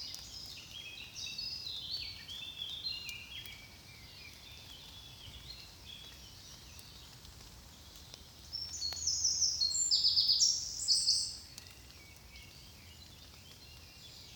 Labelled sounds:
Eurasian Blackcap (Sylvia atricapilla)